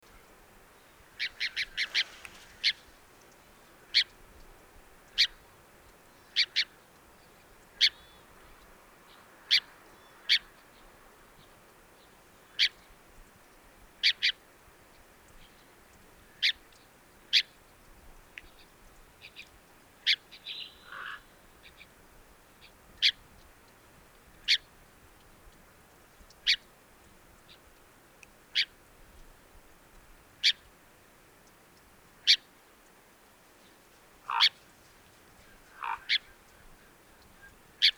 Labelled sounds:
Black Rosy Finch (Leucosticte atrata)
- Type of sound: call
- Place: Beartooth Pass, Park Co., Wyoming, United States
- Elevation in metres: 3300
- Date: 2013-07-27 07:30